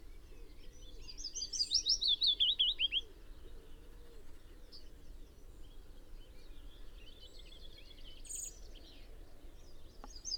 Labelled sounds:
Willow Warbler (Phylloscopus trochilus)
- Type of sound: song
- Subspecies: trochilus
- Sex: male
- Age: adult
- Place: Ryedale District (near Weaverthorpe), North Yorkshire, England, United Kingdom
- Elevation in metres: 90
- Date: 2020-06-24 07:03